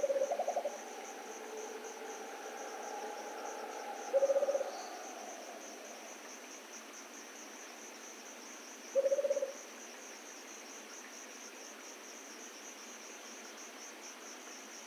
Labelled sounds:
Rufous-capped Motmot (Baryphthengus ruficapillus)
- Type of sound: song